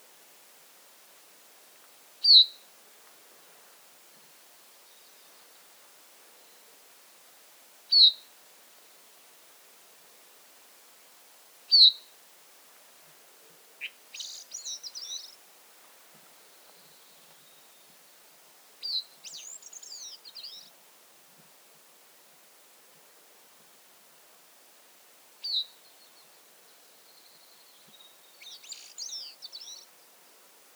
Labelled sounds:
Bicknell's Thrush (Catharus bicknelli)
- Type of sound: call